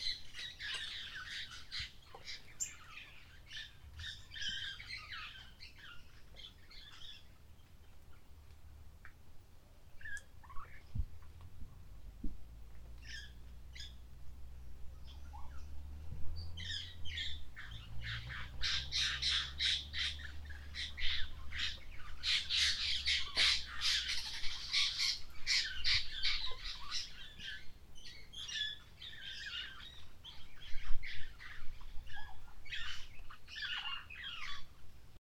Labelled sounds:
Brown-hooded Parrot (Pyrilia haematotis)
- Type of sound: call
- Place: Santiago, San Ramón, Alajuela Province, Costa Rica
- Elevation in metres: 1200
- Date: 2023-08-13 13:30